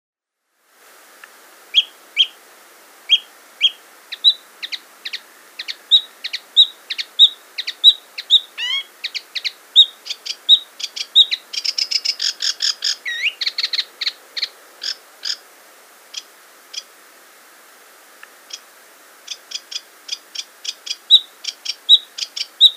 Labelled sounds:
Marsh Warbler (Acrocephalus palustris)
- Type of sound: song
- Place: Hoorn, Terschelling, Netherlands
- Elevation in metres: 4
- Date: 2012-06-28 0:30